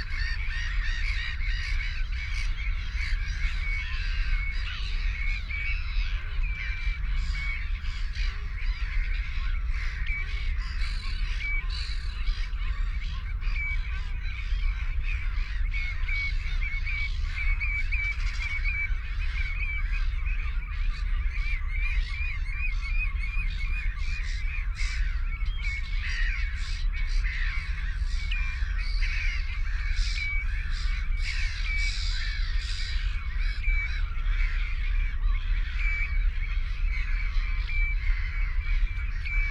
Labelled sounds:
Black-headed Gull (Chroicocephalus ridibundus)
- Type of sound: call